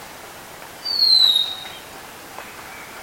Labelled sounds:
Spot-throat (Modulatrix stictigula)
- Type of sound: call
- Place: Suni camp, Chita Forest, southern Udzungwa Scarp, Tanzania
- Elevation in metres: 1502
- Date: 2019-07-20 07:05